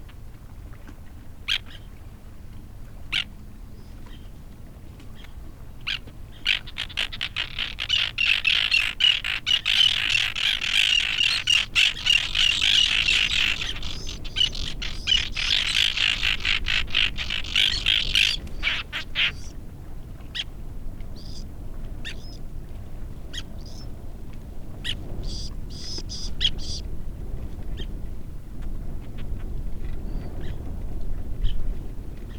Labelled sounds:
Black-naped Tern (Sterna sumatrana)
- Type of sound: call